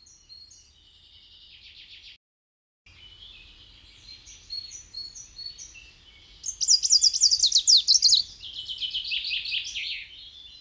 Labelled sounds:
Greenish Warbler (Phylloscopus trochiloides)
- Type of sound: song